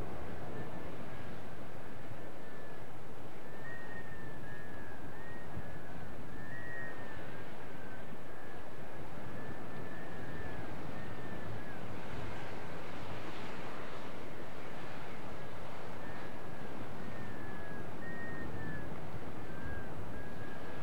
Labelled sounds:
Black Scoter (Melanitta americana)
- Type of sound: song